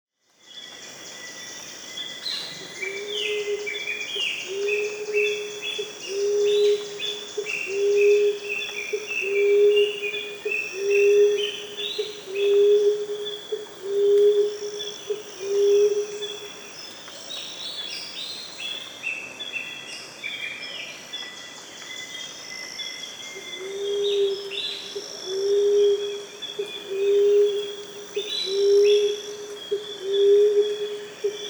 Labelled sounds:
Common Emerald Dove (Chalcophaps indica)
- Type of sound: song
- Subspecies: indica
- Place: Mountain Lodge, Tawau Hills, Sabah, Borneo, Malaysia
- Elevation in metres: 700
- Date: 2019-09-07 16:00